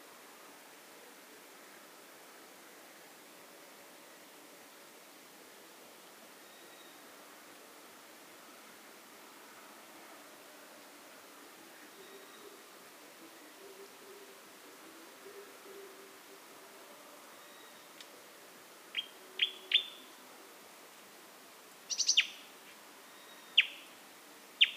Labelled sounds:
Marsh Warbler (Acrocephalus palustris)
- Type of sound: song